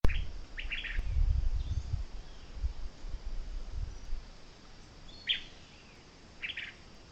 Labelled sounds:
Olivaceous Elaenia (Elaenia mesoleuca)
- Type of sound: song
- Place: Poções, Bahia, Brazil
- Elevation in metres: 1100
- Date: 2016-03-06 08:00